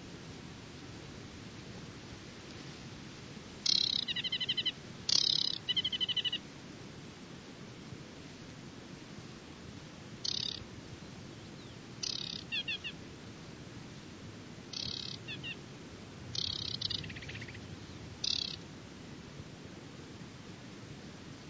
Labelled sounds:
Aquatic Warbler (Acrocephalus paludicola)
- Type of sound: song